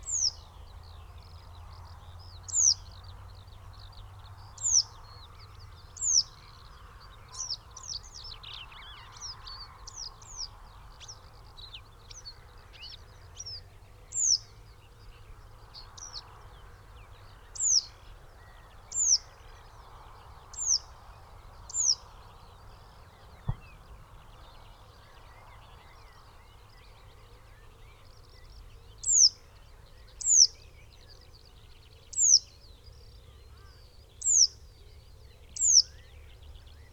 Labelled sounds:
Western Yellow Wagtail (Motacilla flava)